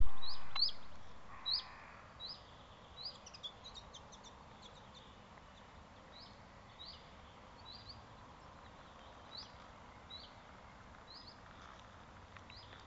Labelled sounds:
Common Chiffchaff (Phylloscopus collybita)
- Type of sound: alarm call, call, song
- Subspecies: abietinus
- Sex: male
- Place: Zvenigovsky District, Mari El Republic, Russian Federation
- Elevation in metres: 60
- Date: 2013-05-09 09:00